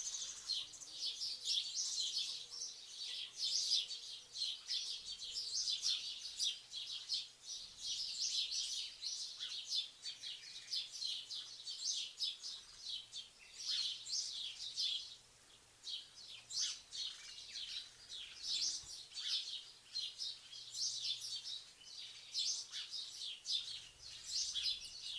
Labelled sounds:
House Sparrow (Passer domesticus)